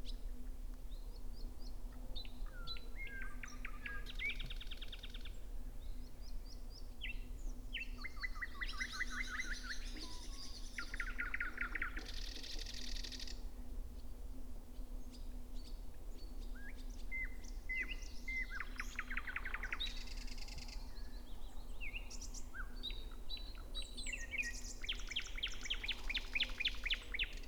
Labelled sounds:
Thrush Nightingale (Luscinia luscinia)
- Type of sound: song